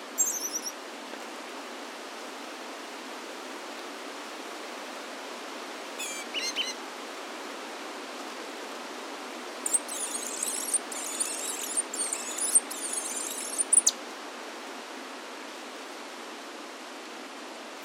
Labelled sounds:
Orange-bellied Euphonia (Euphonia xanthogaster)